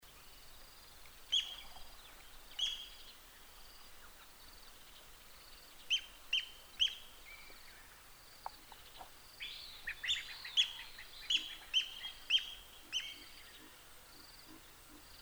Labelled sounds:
White-crowned Lapwing (Vanellus albiceps)
- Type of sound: call
- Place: Mpala Safari Lodge, South Africa
- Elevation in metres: 360
- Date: 2018-11-10 19:00